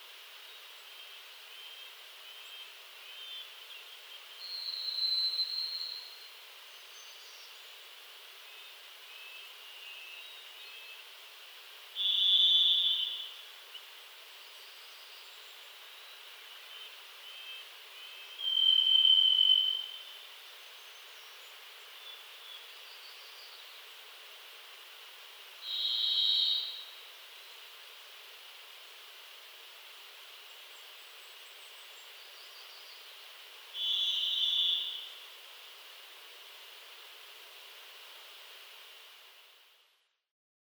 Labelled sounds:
Varied Thrush (Ixoreus naevius)
- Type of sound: song